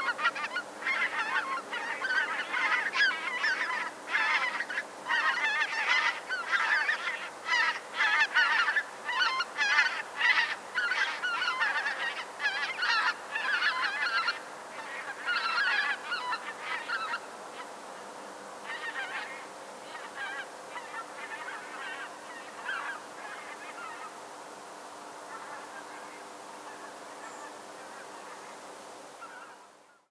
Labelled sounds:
Greater White-fronted Goose (Anser albifrons)
- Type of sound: nocturnal flight call